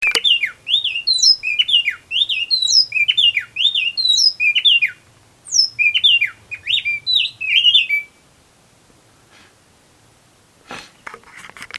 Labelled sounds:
Grey-breasted Wood Wren (Henicorhina leucophrys)
- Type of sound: song
- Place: Ventanas-Jardin Antioquia, Colombia
- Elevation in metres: 2900
- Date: 2015-12-22 12:00